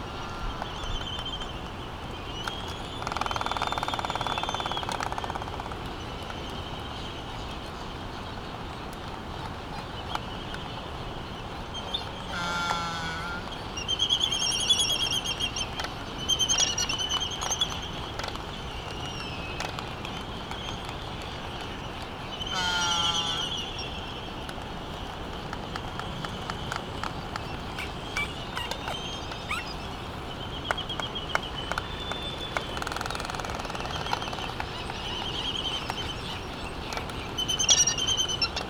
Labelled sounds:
Laysan Albatross (Phoebastria immutabilis)
- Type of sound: display